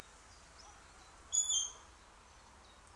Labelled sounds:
Water Rail (Rallus aquaticus)
- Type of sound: alarm call
- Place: Miszkowice (near Bukówka), Kamienna Góra County, Lower Silesian Voivodeship, Poland
- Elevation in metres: 550
- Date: 2020-10-10 8:45